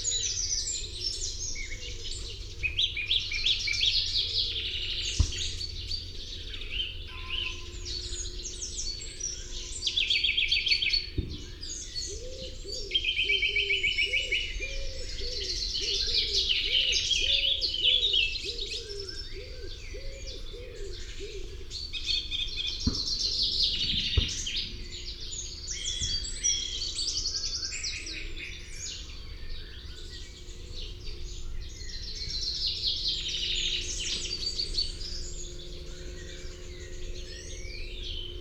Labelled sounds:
Song Thrush (Turdus philomelos)
- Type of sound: song